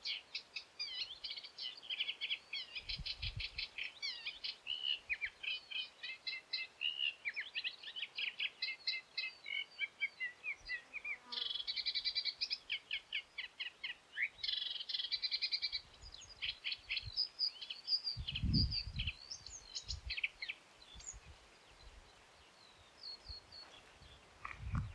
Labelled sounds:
Eurasian Reed Warbler (Acrocephalus scirpaceus)
- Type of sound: song